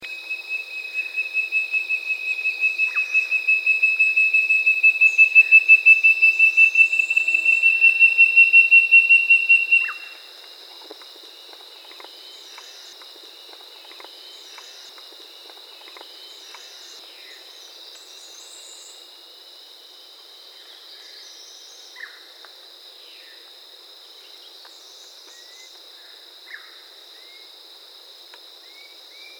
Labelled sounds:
Moluccan Cuckoo (Cacomantis aeruginosus)
- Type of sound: song
- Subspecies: aeruginosus
- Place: Seram: Trans Seram Highway, top of pass, Indonesia
- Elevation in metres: 1200
- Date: 2012-08-24 08:05
- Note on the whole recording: The same bird as on XC127427